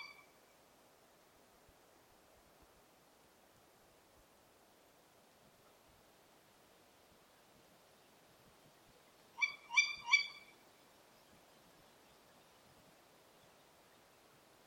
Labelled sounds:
Tawny Owl (Strix aluco)
- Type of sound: call